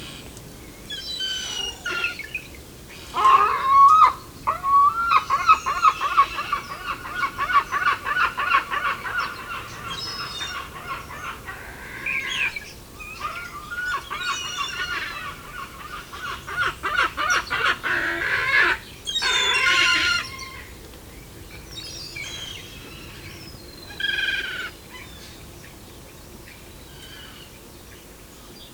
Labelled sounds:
Yellow-legged Gull (Larus michahellis)
- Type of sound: flight call, song
- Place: Cabanas de Tavira (near Cabanas de Tavira - Algarve), Tavira, Faro, Portugal
- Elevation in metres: 10
- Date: 2018-11-09 12:06